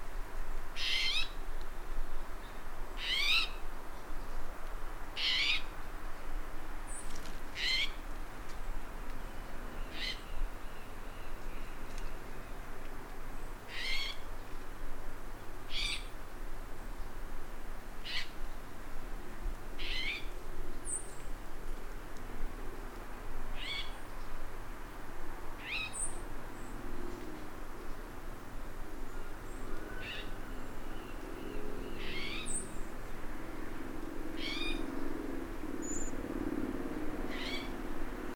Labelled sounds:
Spotted Towhee (Pipilo maculatus)
- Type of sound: adult female; RECR T3 and COHA calls in background Recorded on a Marantz PMD661 recorder using a Sennheiser ME66 microphone. playback-used:no